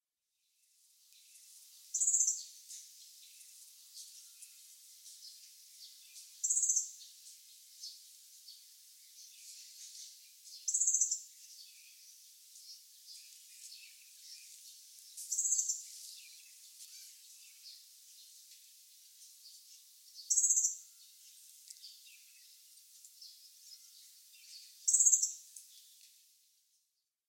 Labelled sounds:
Asian Brown Flycatcher (Muscicapa dauurica)
- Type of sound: call
- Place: China Nanpu, Tangshan, Hebei, China
- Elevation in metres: 0
- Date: 2013-05-03 17:30